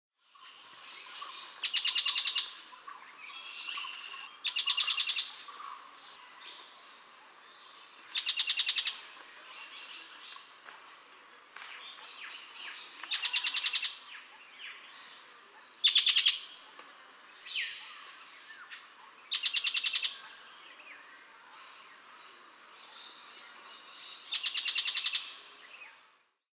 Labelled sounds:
Blue-winged Parakeet (Psittacula columboides)
- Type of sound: call
- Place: Thekkady--Bamboo Grooves, Kumily Thekkady Road, Idukki County, Kerala, India
- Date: 2017-04-12 17:30
- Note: begging call